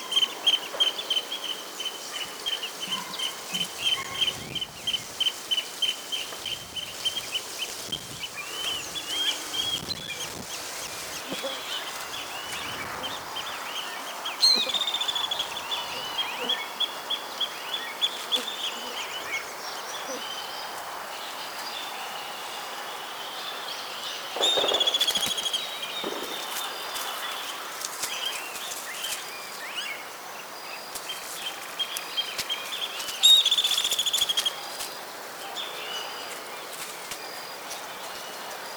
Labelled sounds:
Pearl Kite (Gampsonyx swainsonii)